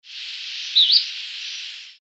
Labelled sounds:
Greenish Elaenia (Myiopagis viridicata)
- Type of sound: song
- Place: Isla Apipe, Corrientes, Argentina
- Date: 1999-10-16